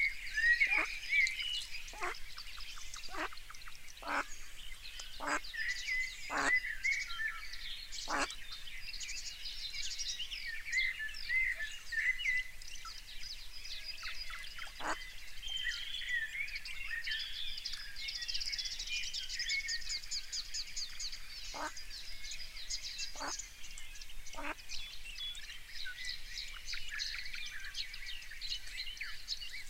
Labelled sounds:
Mallard (Anas platyrhynchos)
- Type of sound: call